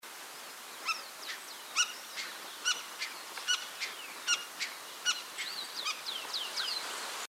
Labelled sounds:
White-fronted Woodpecker (Melanerpes cactorum)
- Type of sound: call
- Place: Tunal, Comarapa, Santa Cruz, Bolivia
- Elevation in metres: 1720
- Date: 2021-02-20 17:31
- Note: DCB 824-4i